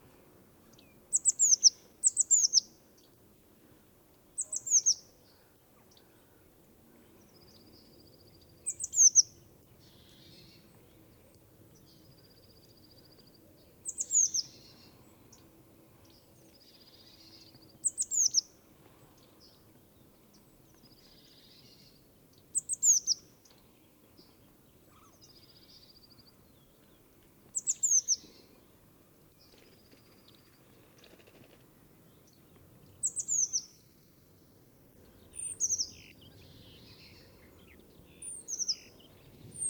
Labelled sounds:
Eurasian Blue Tit (Cyanistes caeruleus)
- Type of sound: song
- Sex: male
- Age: adult
- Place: Helgøya, Ringsaker, Hedmark, Norway
- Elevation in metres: 280
- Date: 2023-04-04 14:21